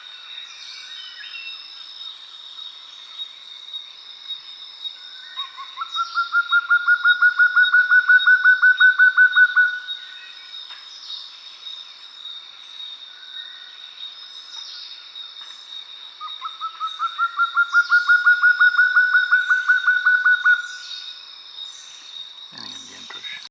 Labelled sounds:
Black-headed Antthrush (Formicarius nigricapillus)
- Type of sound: song